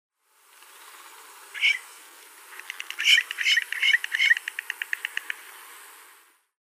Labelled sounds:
Florida Scrub Jay (Aphelocoma coerulescens)
- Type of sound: flight call
- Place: Scrub Ridge Trail, Merritt Island NWR, Brevard County, Florida, United States
- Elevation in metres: 0
- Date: 2013-08-06 09:54
- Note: two birds fly away, I assume that's bill snapping